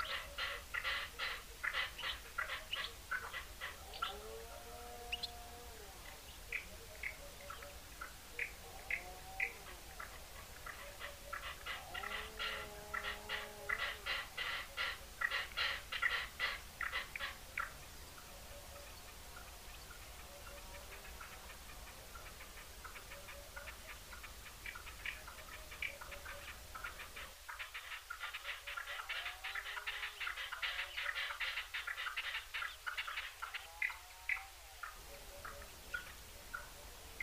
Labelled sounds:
Red-legged Partridge (Alectoris rufa)
- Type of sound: song